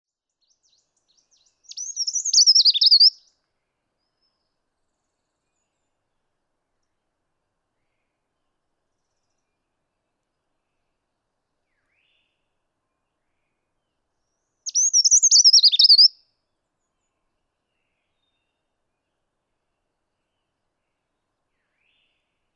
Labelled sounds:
Scaly-breasted Cupwing (Pnoepyga albiventer)
- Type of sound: song
- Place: Sau Kharak, Uttarakhand, India
- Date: 2019-04-22 5:37